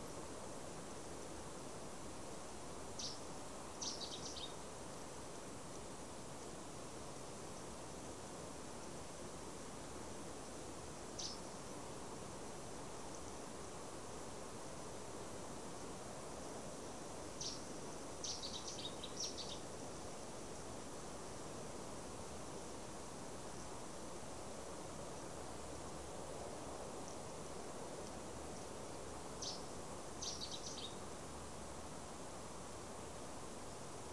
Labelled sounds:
Cetti's Warbler (Cettia cetti)
- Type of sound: song